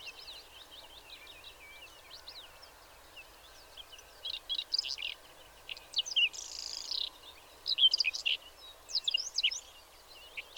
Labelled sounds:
Whinchat (Saxicola rubetra)
- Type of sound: song